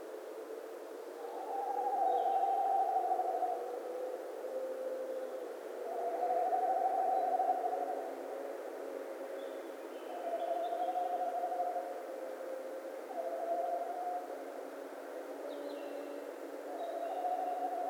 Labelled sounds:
Tawny Owl (Strix aluco)
- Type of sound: song